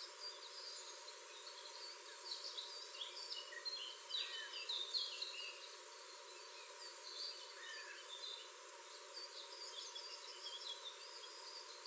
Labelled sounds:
Eurasian Blackcap (Sylvia atricapilla)
- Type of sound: song